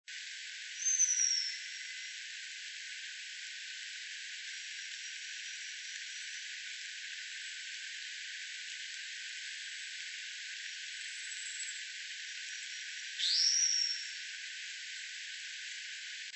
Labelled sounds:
Taiwan Whistling Thrush (Myophonus insularis)
- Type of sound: call, song
- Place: Tai'an Township, Miaoli County, Taiwan Province, Taiwan
- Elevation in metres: 1300
- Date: 2018-03-30 14:30